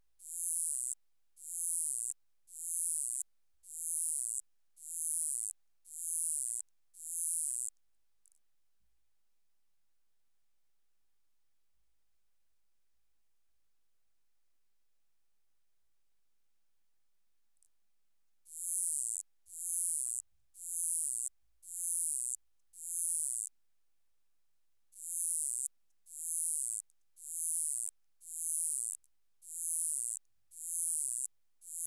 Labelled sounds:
Rough Saddle Bush-cricket (Uromenus rugosicollis)
- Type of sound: calling song